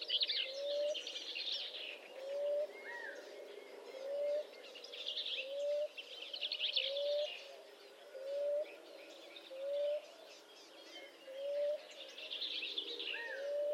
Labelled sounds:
Common Ground Dove (Columbina passerina)
- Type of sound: song